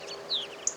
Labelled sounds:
Common Reed Bunting (Emberiza schoeniclus)
- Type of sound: "tchouit" call, flight call
- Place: Lège-Cap-Ferret, Gironde, Nouvelle-Aquitaine, France
- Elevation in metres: 10
- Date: 2019-10-27 08:00